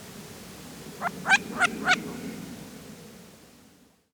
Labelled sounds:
Long-eared Owl (Asio otus)
- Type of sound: call
- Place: Chassey, Côte-d'Or, Bourgogne-Franche-Comté, France
- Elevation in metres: 320
- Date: 2021-12-24 00:21